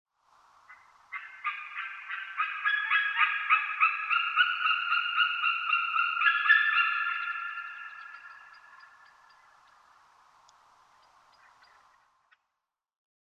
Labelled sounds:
White-tailed Eagle (Haliaeetus albicilla)
- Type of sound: song
- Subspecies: albicilla
- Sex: female, male
- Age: adult
- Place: Gmina Leszno (near Leszno), Powiat warszawski zachodni, mazowieckie, Poland
- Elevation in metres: 90
- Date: 2021-02-22 12:00